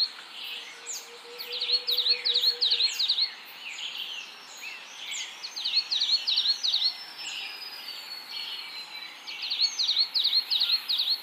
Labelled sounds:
Rufous-crowned Greenlet (Hylophilus poicilotis)
- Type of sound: song